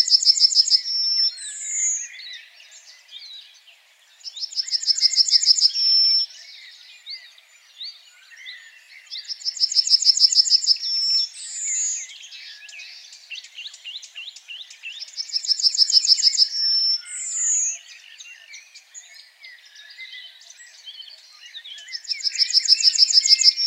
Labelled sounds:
Yellowhammer (Emberiza citrinella)
- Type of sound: song